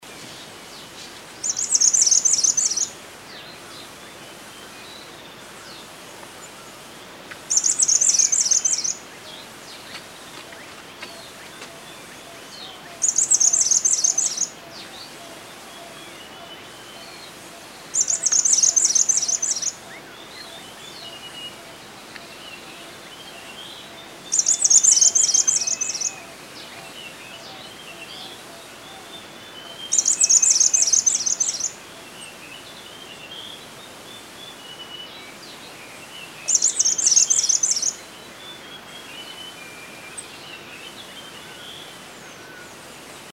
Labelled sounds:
Blue-capped Tanager (Sporathraupis cyanocephala)
- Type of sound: song
- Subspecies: cyanocephala
- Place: Pichincha: Tandayapa ridge 3 km SSW Tandayapa, Ecuador
- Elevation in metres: 2250
- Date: 2004-11-26 06:05